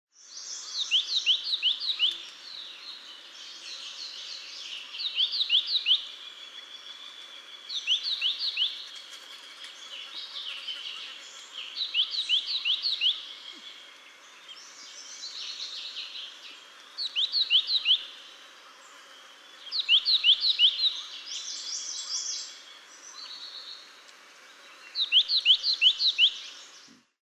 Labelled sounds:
Yellow-cheeked Tit (Machlolophus spilonotus)
- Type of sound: song
- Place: Eagle Nest, Bompu camp area, Arrunachal Pradesh, India
- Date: 2018-04-01 10:00